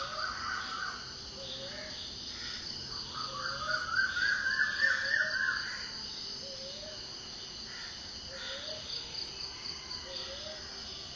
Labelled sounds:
Brown Hawk-Owl (Ninox scutulata)
- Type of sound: call